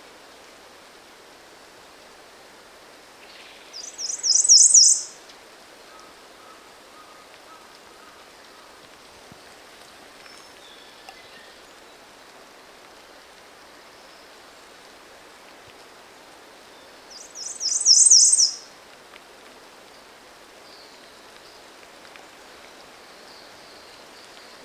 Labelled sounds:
Ijima's Leaf Warbler (Phylloscopus ijimae)